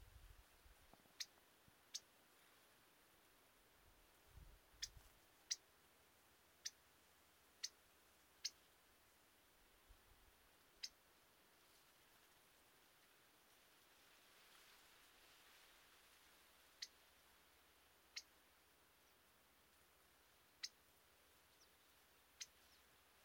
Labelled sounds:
Sedge Warbler (Acrocephalus schoenobaenus)
- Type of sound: call
- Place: Kikinda (near Sajan), Severnobanatski okrug, Vojvodina, Serbia
- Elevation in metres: 70
- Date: 2017-08-21 07:30